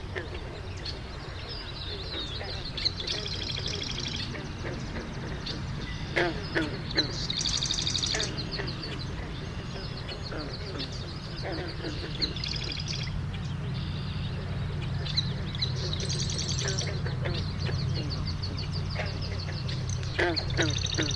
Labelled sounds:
Marsh Wren (Cistothorus palustris)
- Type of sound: song